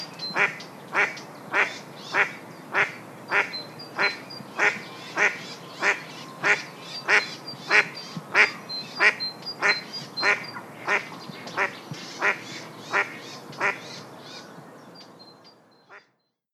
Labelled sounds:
Mallard (Anas platyrhynchos)
- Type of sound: call
- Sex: female
- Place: S´Albufera, Mallorca, Spain
- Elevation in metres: 0
- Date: 2017-03-10 10:30